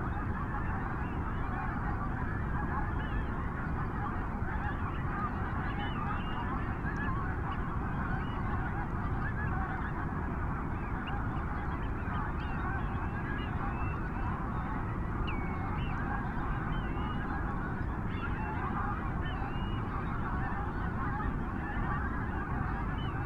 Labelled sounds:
Pink-footed Goose (Anser brachyrhynchus)